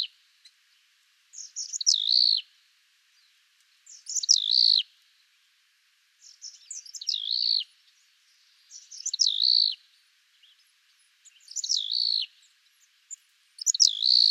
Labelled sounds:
Mexican Chickadee (Poecile sclateri)